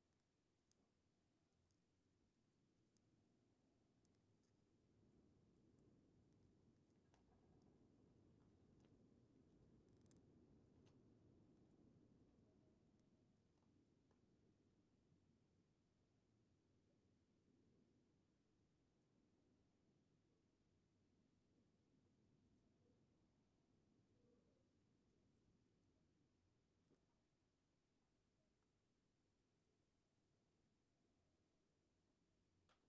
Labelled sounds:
Tosevsk's Plump Bush-cricket (Isophya tosevski)
- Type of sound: calling song